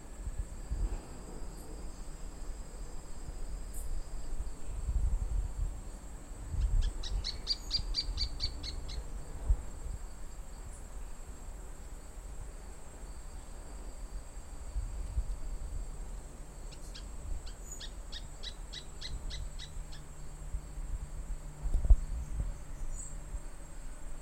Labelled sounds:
Uniform Treehunter (Thripadectes ignobilis)
- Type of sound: song